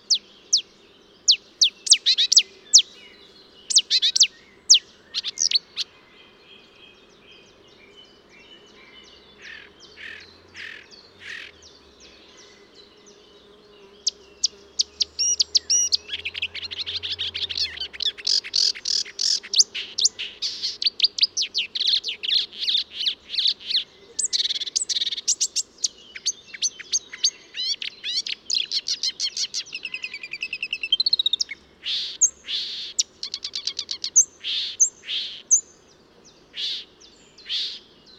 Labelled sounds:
Marsh Warbler (Acrocephalus palustris)
- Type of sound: song